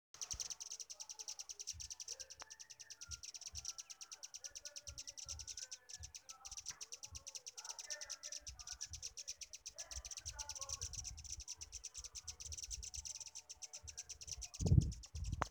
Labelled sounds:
Singing Cisticola (Cisticola cantans)
- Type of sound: call
- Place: Rongai, Rombo, Kilimanjaro Region, Tanzania
- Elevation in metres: 2000
- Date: 2018-02-11 08:41
- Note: two individuals responding to each other on top of a bush